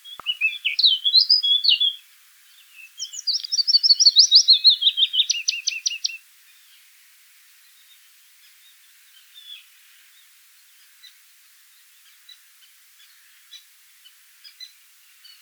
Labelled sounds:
Willow Warbler (Phylloscopus trochilus)
- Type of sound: song
- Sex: male
- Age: adult
- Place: Gmina Podegrodzie (near Stary Sącz), nowosądecki, Małopolskie, Poland
- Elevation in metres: 300
- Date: 2020-06-13 13:30